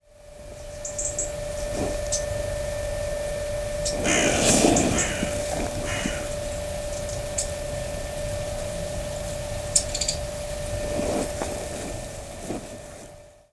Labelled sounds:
Cetti's Warbler (Cettia cetti)
- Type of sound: alarm call, call
- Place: Roud Sewage Works, Godshill, Isle of Wight, England, United Kingdom
- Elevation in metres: 40
- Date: 2022-12-09 10:30
- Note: Single call(s) 00:02 then rattle 00:09, 00:10